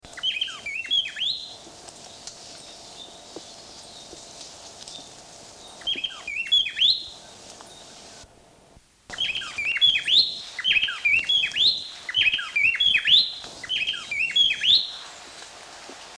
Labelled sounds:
Grey-breasted Wood Wren (Henicorhina leucophrys)
- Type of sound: song
- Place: Ecuador Celica Mountains, near Celica, Ecuador